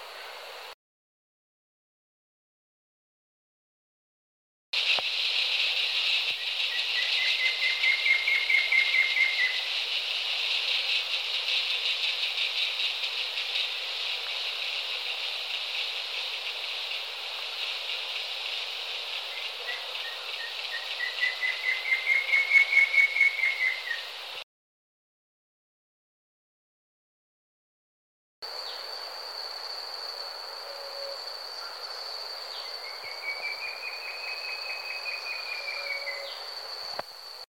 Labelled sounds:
Cocoa Woodcreeper (Xiphorhynchus susurrans)
- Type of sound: song